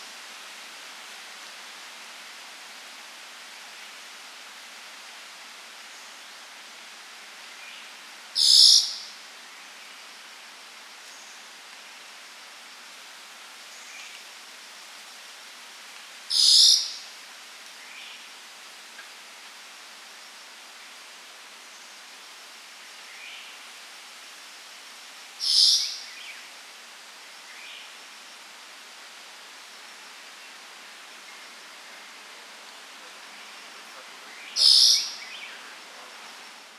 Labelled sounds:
Blue Whistling Thrush (Myophonus caeruleus)
- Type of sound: call